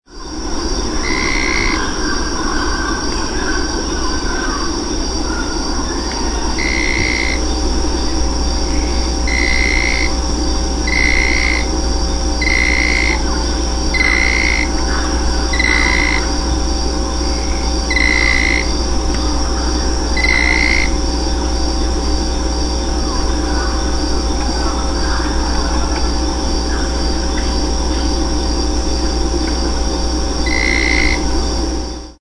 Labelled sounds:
White-bellied Pygmy Tyrant (Myiornis albiventris)
- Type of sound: call?
- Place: Palmerani Track, Puno, Peru
- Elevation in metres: 1180
- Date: 2011-05-26 15:10
- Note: After playback. Two birds in Inga trees above coffee, only one vocalising